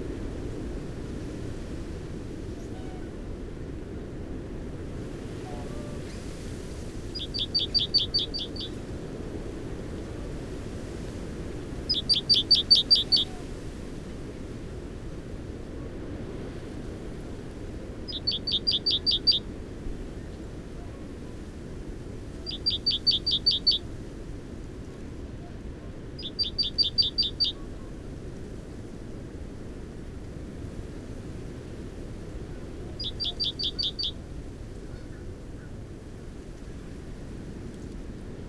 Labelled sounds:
Great Tit (Parus major)
- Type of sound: call